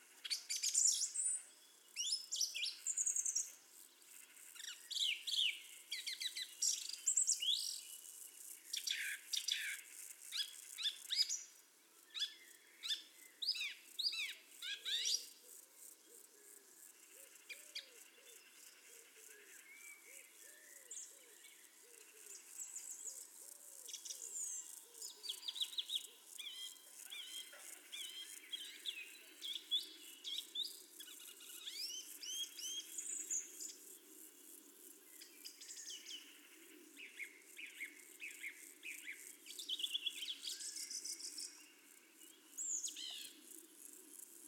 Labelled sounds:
Song Thrush (Turdus philomelos)
- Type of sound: song
- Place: Raizeux, Yvelines, Île-de-France, France
- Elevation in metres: 130
- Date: 2022-07-05 19:30